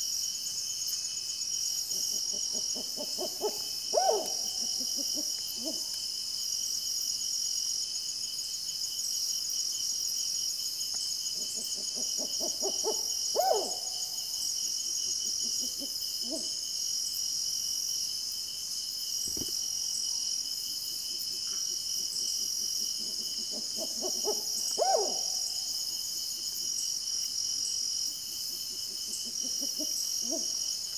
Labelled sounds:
Black-banded Owl (Strix huhula)
- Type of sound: duet